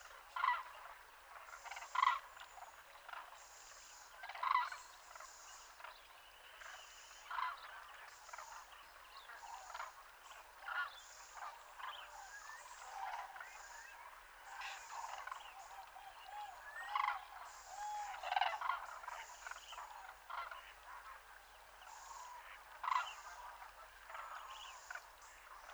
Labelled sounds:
Common Crane (Grus grus)
- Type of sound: call